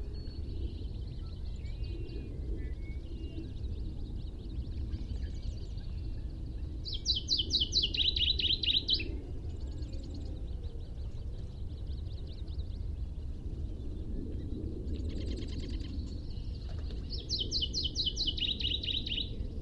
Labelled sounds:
Black-polled Yellowthroat (Geothlypis speciosa)
- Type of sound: song